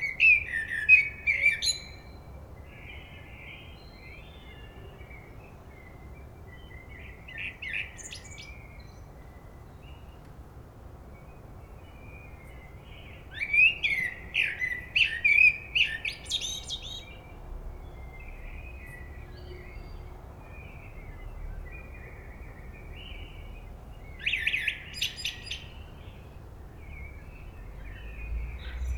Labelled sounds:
Common Blackbird (Turdus merula)
- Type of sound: song